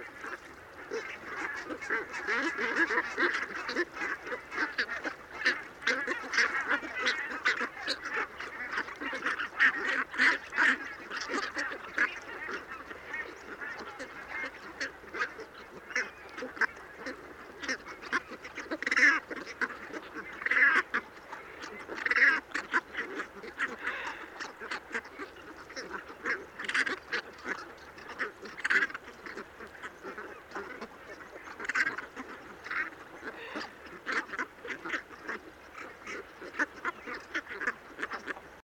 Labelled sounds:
Brant Goose (Branta bernicla)
- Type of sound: call